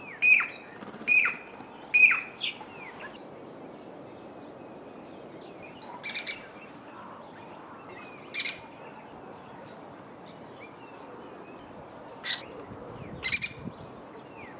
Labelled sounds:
Jacobin Cuckoo (Clamator jacobinus)
- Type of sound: call